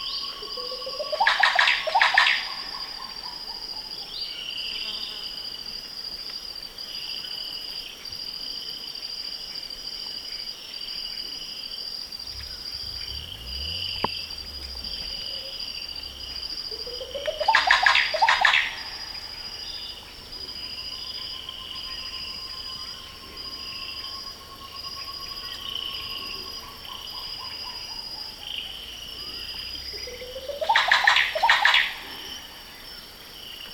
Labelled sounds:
Dusky-green Oropendola (Psarocolius atrovirens)
- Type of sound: song